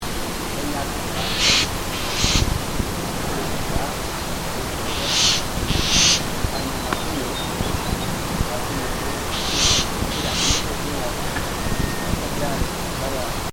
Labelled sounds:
Rufous-naped Bellbird (Aleadryas rufinucha)
- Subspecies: niveifrons
- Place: Grasberg, Freeport, Snow Mts, Papua, Indonesia
- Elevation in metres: 3800
- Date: 2000-08-03 07:35